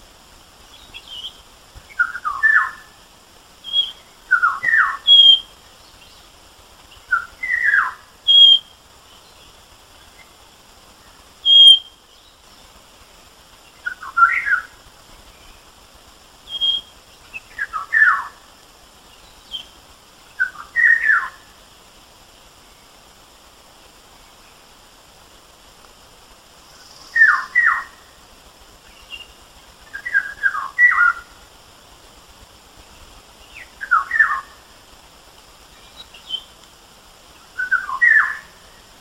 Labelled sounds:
Eurasian Golden Oriole (Oriolus oriolus)
- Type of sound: song